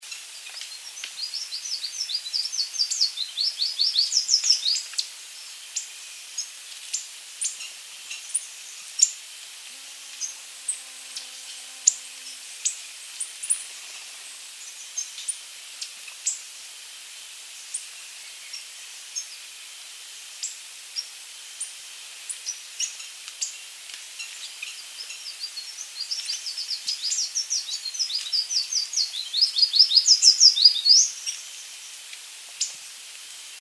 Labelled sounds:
Golden-fronted Whitestart (Myioborus ornatus)
- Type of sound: song
- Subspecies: chrysops
- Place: RNA Loro Orejiamarillo, Jardín, Antioquia, Colombia
- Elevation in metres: 2670
- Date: 2007-02-16 09:24